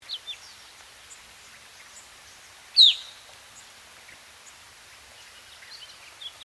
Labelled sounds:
Evening Grosbeak (Hesperiphona vespertina)
- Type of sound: call
- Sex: female
- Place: Corn Creek Field Station, Desert NWR, NV, United States
- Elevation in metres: 900
- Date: 2018-05-15 06:00
- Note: About 40ft away in a huge dead cottonwood